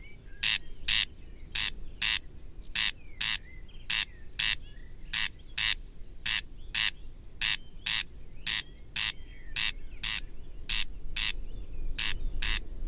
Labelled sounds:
Corn Crake (Crex crex)
- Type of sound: song